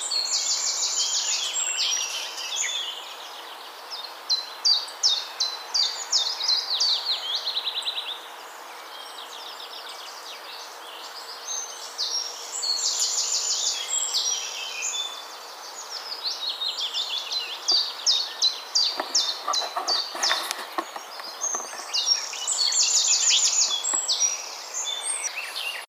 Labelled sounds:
Eurasian Blackcap (Sylvia atricapilla)
- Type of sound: song